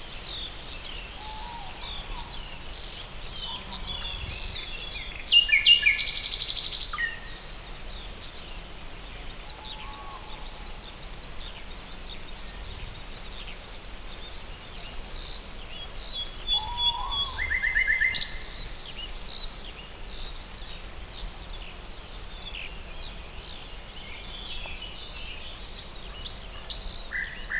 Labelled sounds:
Thrush Nightingale (Luscinia luscinia)
- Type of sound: song